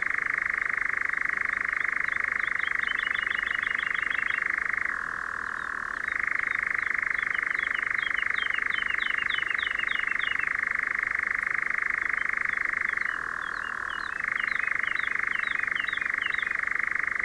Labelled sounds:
European Nightjar (Caprimulgus europaeus)
- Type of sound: song